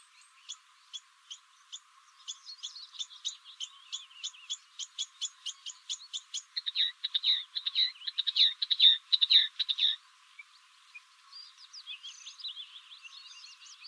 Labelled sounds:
Bluethroat (Luscinia svecica)
- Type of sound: song